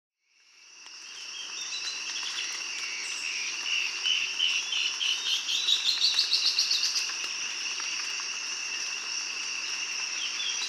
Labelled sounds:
Dusky-throated Antshrike (Thamnomanes ardesiacus)
- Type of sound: call, song
- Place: Brownsberg, Brokopondo, Suriname
- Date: 2014-03-17 07:00